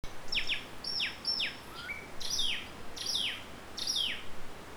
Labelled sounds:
Scrub Blackbird (Dives warczewiczi)
- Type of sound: song
- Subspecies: warczewiczi
- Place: Loja, Ecuador
- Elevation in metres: 480
- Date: 2014-04-22 08:00